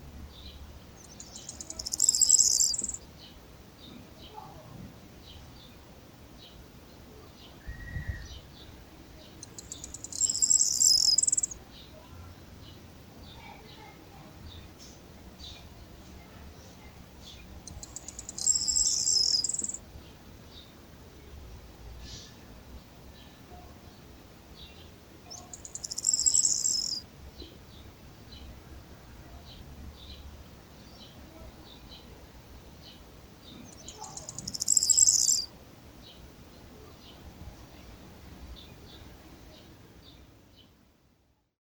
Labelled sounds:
Corn Bunting (Emberiza calandra)